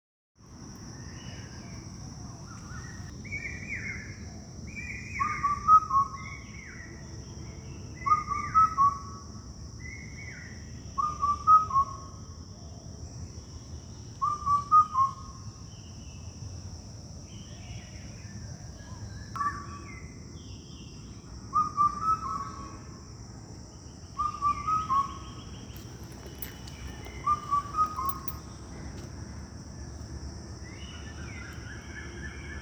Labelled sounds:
Indian Cuckoo (Cuculus micropterus)
- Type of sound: call
- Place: Matihar Thana (near Rajshahi), Rajshahi District, Rajshahi Division, Bangladesh
- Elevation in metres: 20
- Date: 2021-06-10 10:30